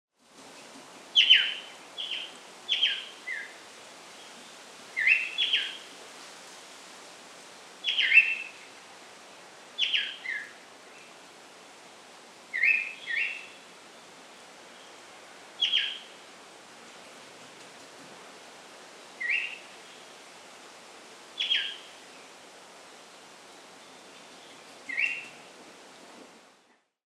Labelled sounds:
Yellow-tinted Honeyeater (Ptilotula flavescens)
- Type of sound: dawn song
- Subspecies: flavescens
- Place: Airways Hotel, National Capital District, Papua New Guinea
- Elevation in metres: 90
- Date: 2019-09-04 05:45